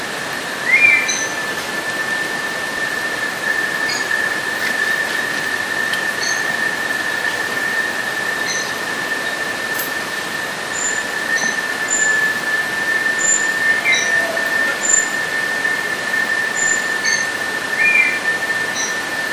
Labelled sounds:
Black Hawk-Eagle (Spizaetus tyrannus)
- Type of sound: call
- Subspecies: tyrannus
- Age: adult
- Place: ESEC de Murici, Murici-AL, Alagoas, Brazil
- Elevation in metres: 600
- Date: 2022-01-12 10:44